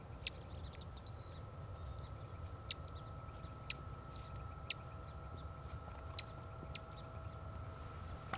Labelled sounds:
Lincoln's Sparrow (Melospiza lincolnii)
- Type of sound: call
- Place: 4 (near Mansfield), Red River Parish, Louisiana, United States
- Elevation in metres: 40
- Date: 2014-12-10 15:10